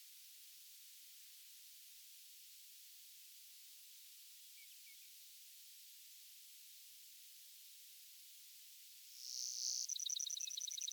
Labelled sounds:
Brewer's Sparrow (Spizella breweri)
- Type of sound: song